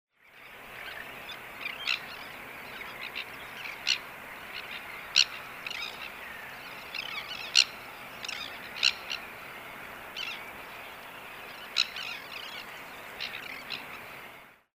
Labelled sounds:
Elegant Tern (Thalasseus elegans)
- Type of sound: flight call
- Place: J Street Marina, Chula Vista, San Diego Co, California, United States
- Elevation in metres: 0
- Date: 2019-07-08 06:04